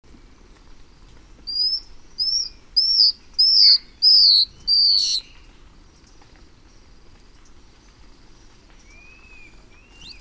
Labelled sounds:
Scaled Antbird (Drymophila squamata)
- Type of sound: song
- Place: Boa Nova, BA - wet forest, Brazil
- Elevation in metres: 700
- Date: 2002-07-23 07:43